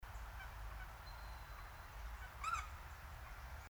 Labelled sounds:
Common Moorhen (Gallinula chloropus)
- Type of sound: call
- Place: Córdoba, Córdoba, Andalucía, Spain
- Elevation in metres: 90
- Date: 2018-01-01